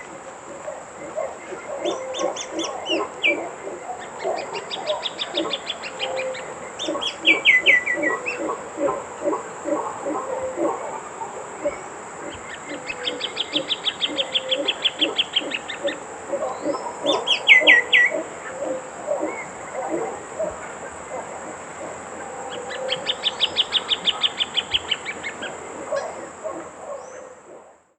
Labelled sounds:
Plain Thornbird (Phacellodomus inornatus)
- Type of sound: call